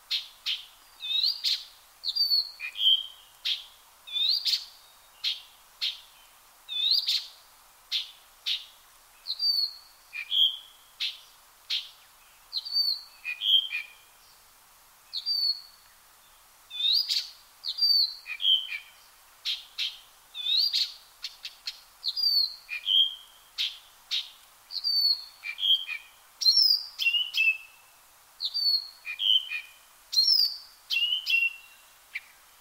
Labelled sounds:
Blyth's Reed Warbler (Acrocephalus dumetorum)